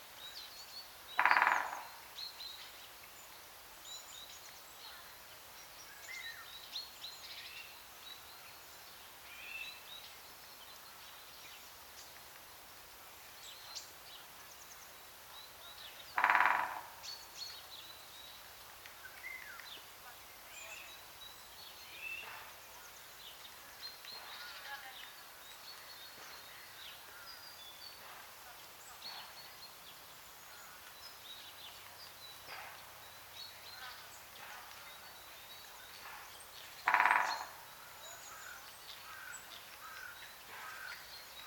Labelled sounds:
Great Spotted Woodpecker (Dendrocopos major)
- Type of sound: drumming
- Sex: male
- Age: adult
- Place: Zagreb, City of Zagreb, Croatia
- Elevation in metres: 120
- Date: 2022-03-03 10:00
- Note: Starling imitating golden oriole in the background